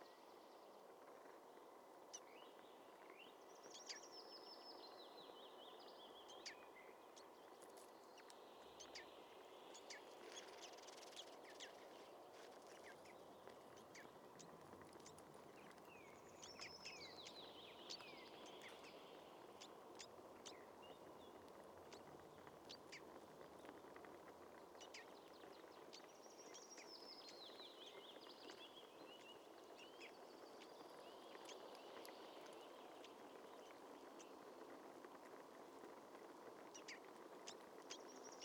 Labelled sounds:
Parrot Crossbill (Loxia pytyopsittacus)
- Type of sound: call